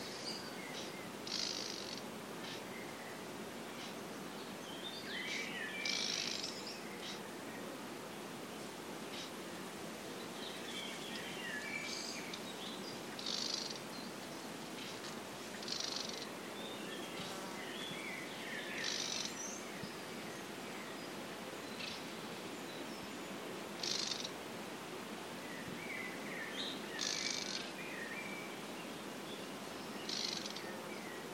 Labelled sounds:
Eurasian Reed Warbler (Acrocephalus scirpaceus)
- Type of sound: alarm call
- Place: Oudenbosch - het Zandwiel, Netherlands
- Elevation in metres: 0
- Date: 2013-07-15 19:58